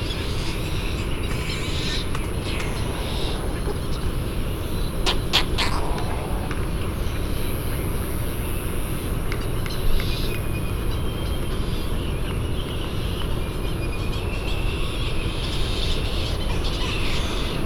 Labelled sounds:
Bonin Petrel (Pterodroma hypoleuca)